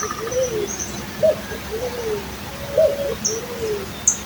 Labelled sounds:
Pale-vented Pigeon (Patagioenas cayennensis)
- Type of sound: song
- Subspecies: tamboensis
- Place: Vereda La Selva, Popayán, Cauca, Colombia
- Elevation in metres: 1860
- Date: 2020-05-09 06:00